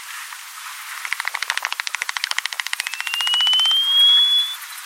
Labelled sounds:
Eastern Clapper Lark (Mirafra fasciolata)
- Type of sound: song
- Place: Carlisle Bridge, Grahamstown, Western District, Eastern Cape, South Africa
- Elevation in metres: 460
- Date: 2017-02-06 11:52
- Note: Bird giving typical display, rising in the air, clapping wings and whistling at the peak of the climb, then parachuting down to the grounds again. Wind noise filtered out